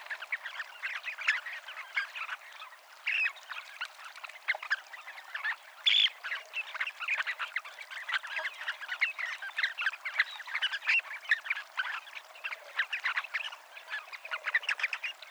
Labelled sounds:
Dunlin (Calidris alpina)
- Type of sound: call